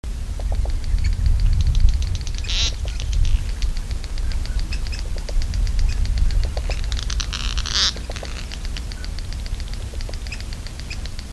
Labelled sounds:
Wren-like Rushbird (Phleocryptes melanops)
- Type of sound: song
- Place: Abra Pampa, Jujuy, Argentina
- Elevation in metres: 3500
- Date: 1997-09-25